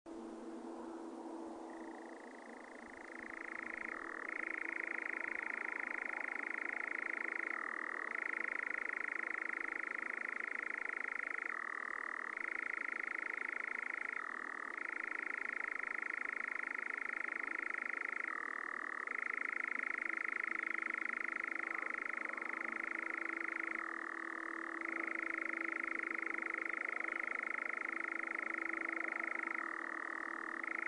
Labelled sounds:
European Nightjar (Caprimulgus europaeus)
- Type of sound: song
- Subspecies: europaeus
- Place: Sherwood Forest, United Kingdom
- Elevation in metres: 70
- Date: 2009-05-30 21:45